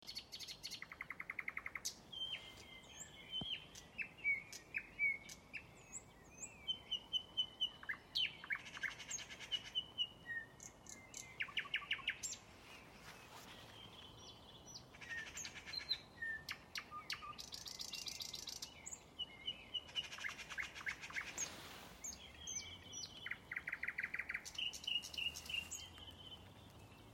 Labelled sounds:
Thrush Nightingale (Luscinia luscinia)
- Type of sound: song
- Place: Vindhemsbron (near Uppsala), Uppsala, Uppsala län, Sweden
- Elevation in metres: 0
- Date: 2021-05-18 21:23
- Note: Lush riverbank, deciduous trees with low vegetation